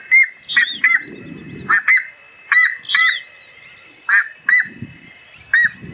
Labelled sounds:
Buff-necked Ibis (Theristicus caudatus)
- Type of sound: flight call, song
- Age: adult
- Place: Setor Samambaia, mata seca, perto da UFG-Agronomia, Goiânia-Goiás, Brazil
- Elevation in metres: 750
- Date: 2019-10-08 5:48